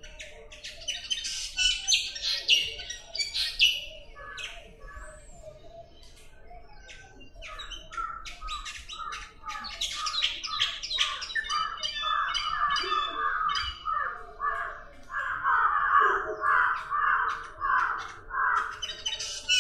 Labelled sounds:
Hair-crested Drongo (Dicrurus hottentottus)
- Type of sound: call